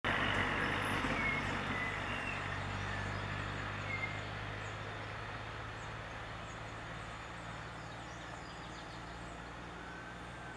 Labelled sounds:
Yellow-backed Oriole (Icterus chrysater)
- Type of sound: song
- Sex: male
- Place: Libano, Tolima, Colombia
- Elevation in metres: 1800
- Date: 2014-07-04 17:30